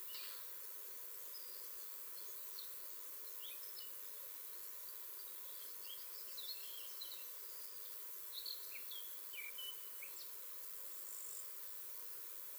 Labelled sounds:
Eurasian Blackcap (Sylvia atricapilla)
- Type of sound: song